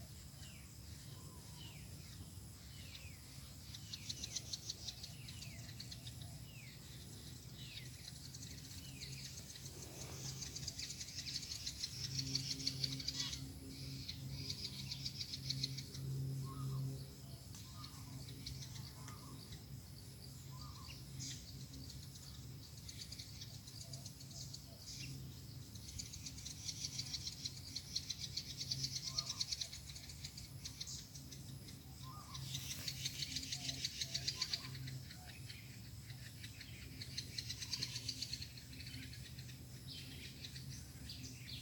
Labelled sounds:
Bar-breasted Honeyeater (Ramsayornis fasciatus)
- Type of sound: song